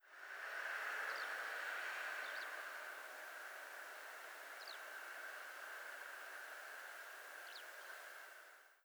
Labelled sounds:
Eurasian Skylark (Alauda arvensis)
- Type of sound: flight call, nocturnal flight call
- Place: Tychy Hetmańska (near Tychy), Tychy, śląskie, Poland
- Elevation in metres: 260
- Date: 2019-10-26 05:58